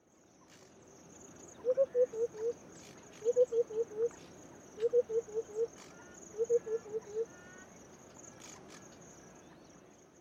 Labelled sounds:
Senegal Coucal (Centropus senegalensis)
- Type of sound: song
- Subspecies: senegalensis
- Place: Technopôle, Dakar, Senegal
- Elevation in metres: 0
- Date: 2016-10-09 08:00
- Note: Single bird singing 4 short phrases